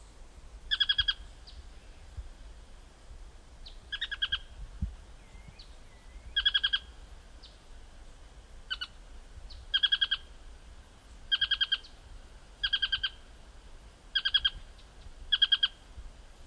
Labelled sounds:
Planalto Tapaculo (Scytalopus pachecoi)
- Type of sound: call, song
- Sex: female, male
- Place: Reserva Yaguarundí, Guaraní, Misiónes, Argentina
- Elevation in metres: 480
- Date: 2004-05-15 11:00
- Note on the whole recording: Voices of two tapaculos (a pair?) in dense undergrowth. Possibly this sounds are the alarm call. Birds glimpsed but in the next cut responded to playback and one was seen